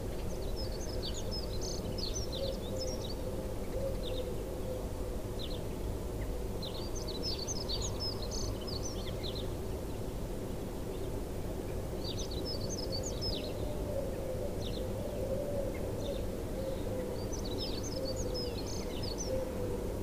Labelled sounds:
Dunnock (Prunella modularis)
- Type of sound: song
- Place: Roosendaal, Roosendaal, Noord-Brabant, Netherlands
- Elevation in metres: 10
- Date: 2020-04-05 08:02